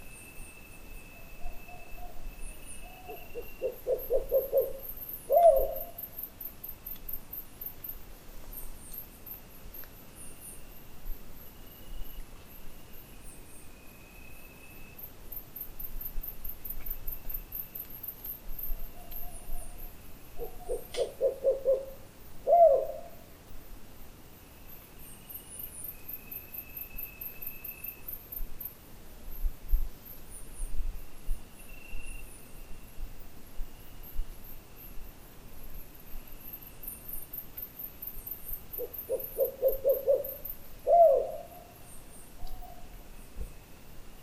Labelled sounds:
Rufous-banded Owl (Strix albitarsis)
- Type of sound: song
- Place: Yanayacu Biol. Stat., Cosanga, Provincia de Napo, Ecuador
- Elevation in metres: 2100
- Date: 2009-11-09 21:00
- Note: 2 males